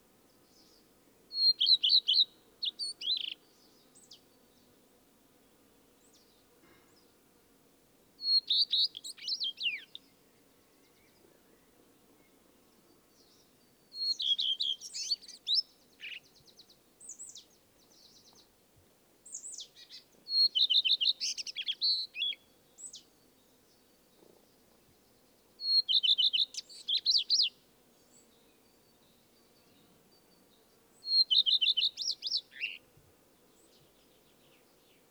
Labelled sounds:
Common Redstart (Phoenicurus phoenicurus)
- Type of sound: song